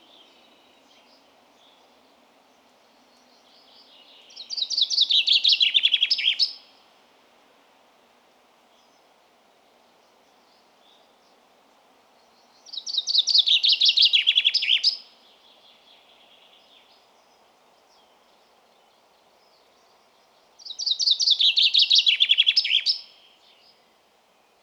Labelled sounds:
Common Chaffinch (Fringilla coelebs)
- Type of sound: song